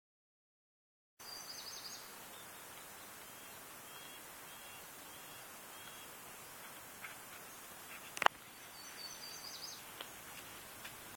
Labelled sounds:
Hermit Warbler (Setophaga occidentalis)
- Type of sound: song
- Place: Guerneville, Sonoma County, California, United States
- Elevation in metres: 110
- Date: 2018-04-22 11:30